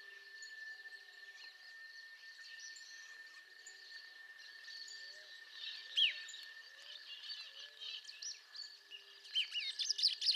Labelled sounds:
Bolivian Blackbird (Oreopsar bolivianus)